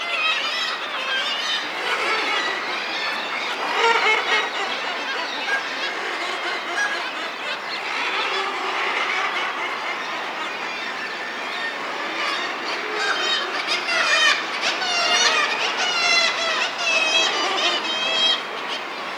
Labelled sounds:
Thick-billed Murre (Uria lomvia)